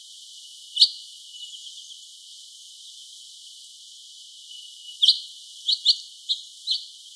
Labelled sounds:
House Finch (Haemorhous mexicanus)
- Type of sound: call
- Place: Southampton Township, Burlington County, New Jersey, United States
- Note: six calls